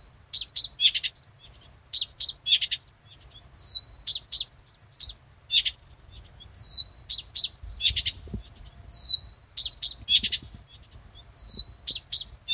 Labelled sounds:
Blyth's Reed Warbler (Acrocephalus dumetorum)